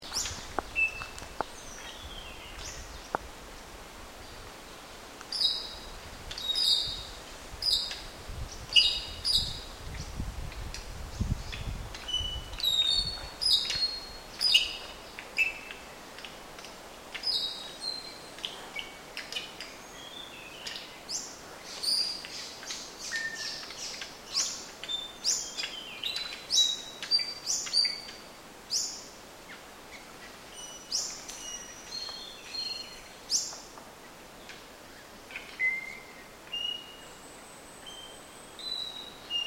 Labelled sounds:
Coleto (Sarcops calvus)
- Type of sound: call, song
- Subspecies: melanonotus
- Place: Siquijor; Bandila, Philippines
- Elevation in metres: 480
- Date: 2010-05-10